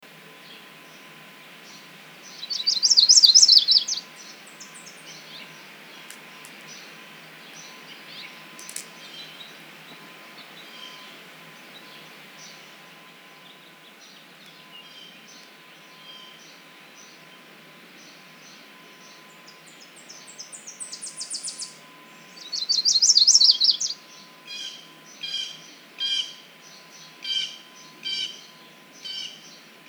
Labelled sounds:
Chestnut-sided Warbler (Setophaga pensylvanica)
- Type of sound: song
- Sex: male
- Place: West Chicago, DuPage County, Illinois, United States
- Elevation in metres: 240
- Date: 2017-05-10 11:20